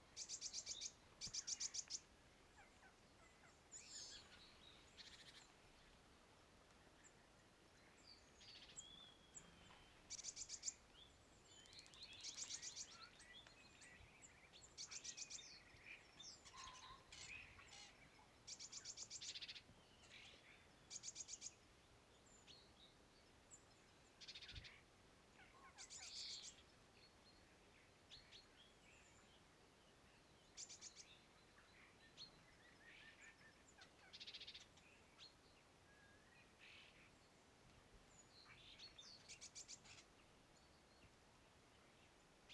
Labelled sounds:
Great Tit (Parus major)
- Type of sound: call
- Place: Devínske jazero, Malacky District, Bratislava Region, Slovakia
- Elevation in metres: 140
- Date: 2023-04-10 18:30
- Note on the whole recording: the alluvial forest, clear sky, no wind, +14 degrees Celsius, high-passed